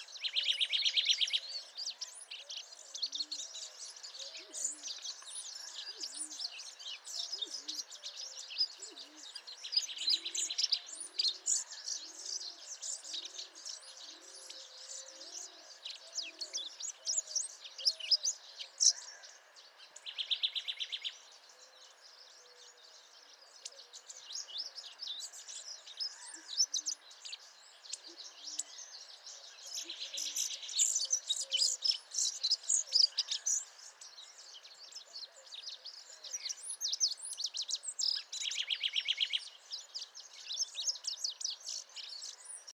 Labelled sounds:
Indigo Bunting (Passerina cyanea)
- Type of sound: song